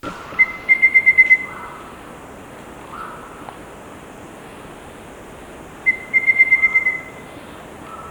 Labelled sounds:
Golden Babbler (Cyanoderma chrysaeum)
- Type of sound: song
- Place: Bach Ma National Park, Vietnam
- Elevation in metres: 1000
- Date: 2000-04-26